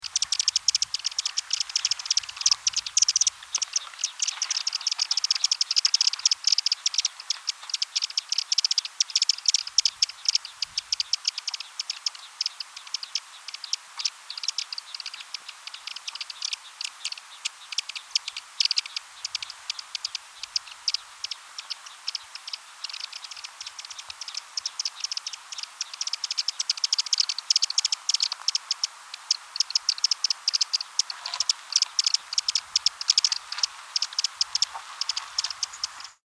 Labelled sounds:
Andean Tit-Spinetail (Leptasthenura andicola)
- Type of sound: call, interaction calls
- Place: Paramo Soata-Belen, Boyaca, Colombia
- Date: 2010-01-08 07:00